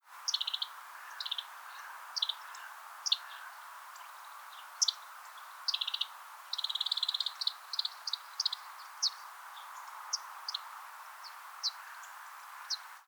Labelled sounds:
Yellowhammer (Emberiza citrinella)
- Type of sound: call, flight call
- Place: Wetteraukreis (near Wölfersheim), Darmstadt, Hessen, Germany
- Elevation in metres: 140
- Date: 2021-12-18 09:00
- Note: abfliegender Vogel